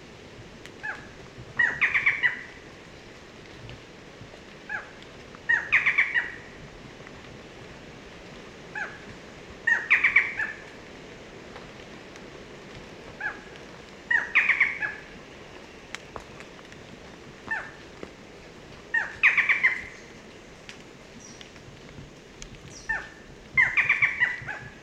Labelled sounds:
Barred Forest Falcon (Micrastur ruficollis)
- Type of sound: call